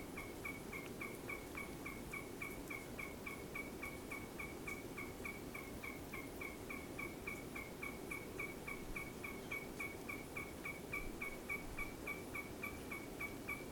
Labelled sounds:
Long-tailed Tapaculo (Scytalopus micropterus)
- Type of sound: call